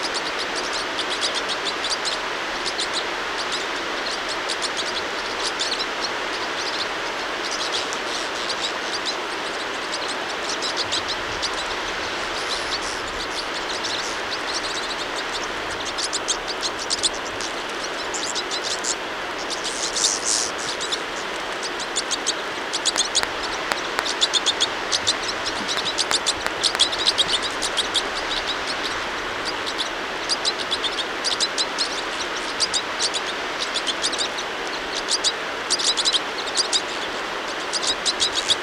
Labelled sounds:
Red Crossbill (Loxia curvirostra)
- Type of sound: call